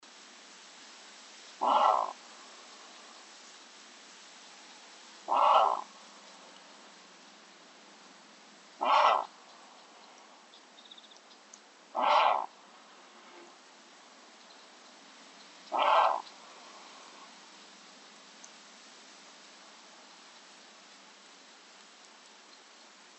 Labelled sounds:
Grey Heron (Ardea cinerea)
- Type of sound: call
- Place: Lümanda vald, Saaremaa, Estonia
- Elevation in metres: 0
- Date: 2017-08-03 12:49
- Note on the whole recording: Out of sight in tree above cam? Recorded from webcam Beaver (Kobras), Lümanda vald, Saaremaa, Estonia